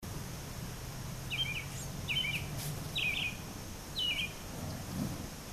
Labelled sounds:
Black-billed Thrush (Turdus ignobilis)
- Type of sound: song
- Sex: male
- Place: Macas, Morona-Santiago, Ecuador
- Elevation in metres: 950
- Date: 0206-12-28 09:00